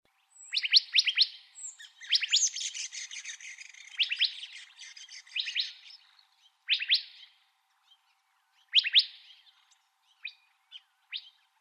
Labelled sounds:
Curve-billed Thrasher (Toxostoma curvirostre)
- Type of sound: call, interaction calls
- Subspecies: celsum
- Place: Portal, Arizona, United States
- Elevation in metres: 1400
- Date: 2012-08-30 06:55